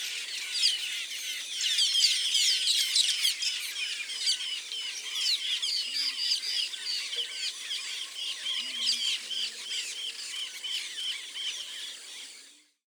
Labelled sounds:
Metallic Starling (Aplonis metallica)
- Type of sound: call